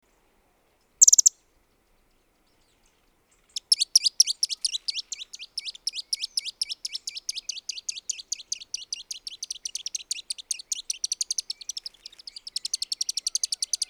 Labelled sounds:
White-bellied Tyrannulet (Serpophaga munda)
- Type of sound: call
- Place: Along road down to the Río Khatu; near Inquisivi, La Paz, Bolivia
- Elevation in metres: 2300
- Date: 2013-08-23 07:10
- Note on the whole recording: calls (and song?) from a bird moving with a mixed species flock in dense semi-arid forest, in response to playback